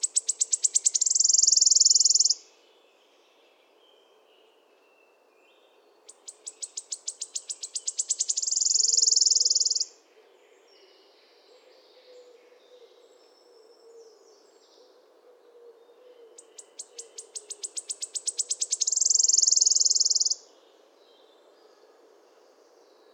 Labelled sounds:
Wood Warbler (Phylloscopus sibilatrix)
- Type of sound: song